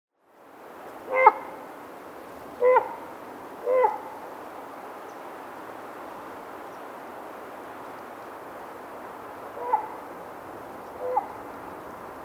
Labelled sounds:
Northern Raven (Corvus corax)
- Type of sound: flight call
- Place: Forest Road 152 area, off of Gunflint Trail, Superior National Forest (near Grand Marais), Cook County, Minnesota, United States
- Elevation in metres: 550
- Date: 2014-10-18 08:26
- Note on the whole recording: flying over the dense forest